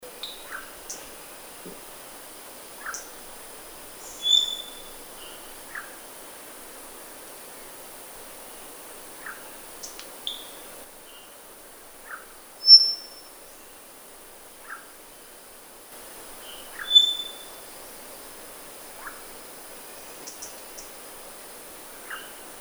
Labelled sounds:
Brown-winged Starling (Aplonis grandis)
- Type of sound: call
- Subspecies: macrura
- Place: Chupukama Ridge Guadalcanal 1320m, Solomon Islands
- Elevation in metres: 1320
- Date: 2015-09-17 08:45